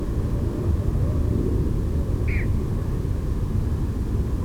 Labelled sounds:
Little Bittern (Ixobrychus minutus)
- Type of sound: nocturnal flight call
- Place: Leno, Provincia di Brescia, Lombardia, Italy
- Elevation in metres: 70
- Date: 2022-05-20 22:30